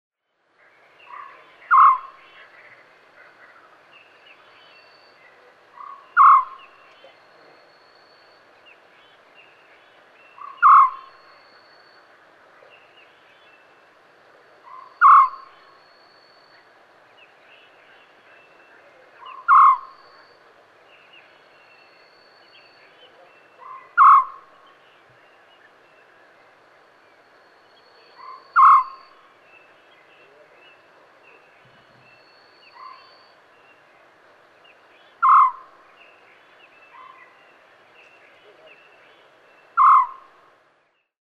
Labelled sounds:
African Scops Owl (Otus senegalensis)
- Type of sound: song
- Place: Halali camp, Etosha National Park, Namibia
- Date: 2016-11-14 5:00